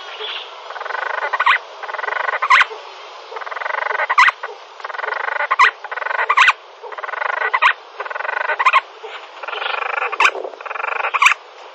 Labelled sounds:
Band-rumped Storm Petrel (Hydrobates castro)
- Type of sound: song